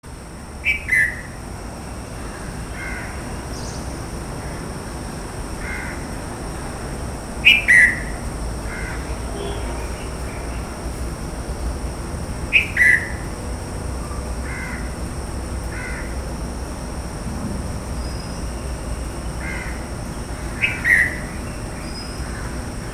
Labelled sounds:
Red-vented Bulbul (Pycnonotus cafer)
- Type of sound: call
- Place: Bardez (near Calangute), North Goa, Goa, India
- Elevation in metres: 10
- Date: 2014-11-16 08:00